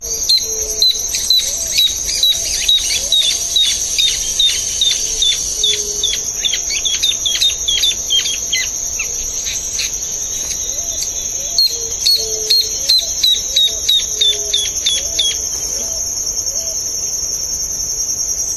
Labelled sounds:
Freckle-breasted Thornbird (Phacellodomus striaticollis)
- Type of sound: song
- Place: Nueva Hespérides, Salto, Uruguay
- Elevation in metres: 14
- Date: 2011-01-10